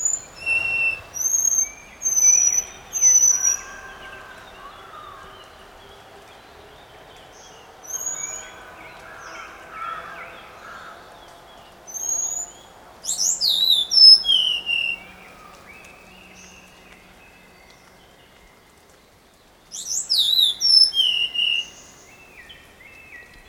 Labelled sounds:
Nilgiri Blue Robin (Sholicola major)
- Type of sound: song